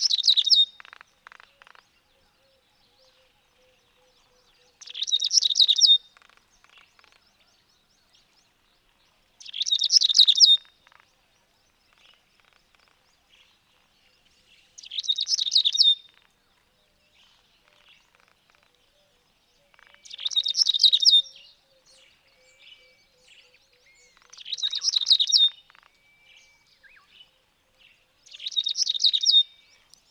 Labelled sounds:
Brown-rumped Bunting (Emberiza affinis)
- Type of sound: song